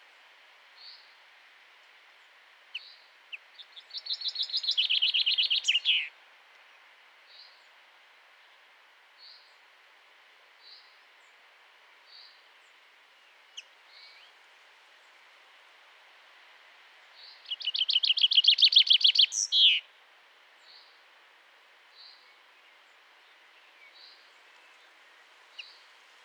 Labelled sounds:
Common Chaffinch (Fringilla coelebs)
- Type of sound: song